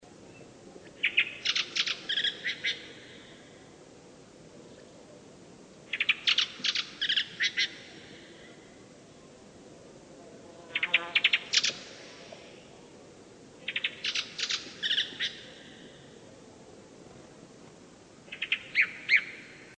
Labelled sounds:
Brown-backed Mockingbird (Mimus dorsalis)
- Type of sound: Song
- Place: Sama, Corqui, Tarija, Bolivia
- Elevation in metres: 3300
- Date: 2005-02-02 9:37